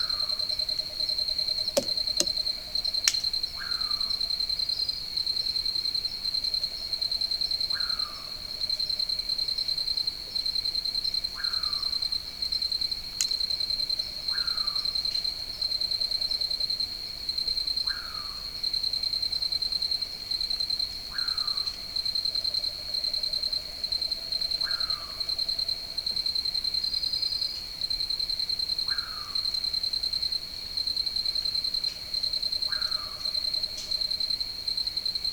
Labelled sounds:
Ocellated Poorwill (Nyctiphrynus ocellatus)
- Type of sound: song